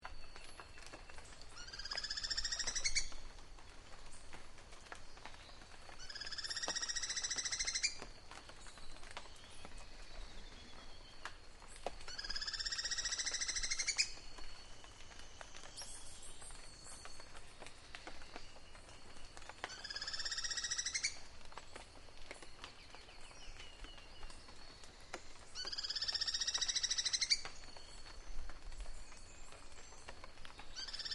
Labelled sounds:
White-throated Spadebill (Platyrinchus mystaceus)
- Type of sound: song
- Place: Mindo, Pichincha, Ecuador
- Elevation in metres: 1200
- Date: 2011-04-19 06:41
- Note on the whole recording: Bird singing from heavy vegetation in secondary growth just off the road outside of town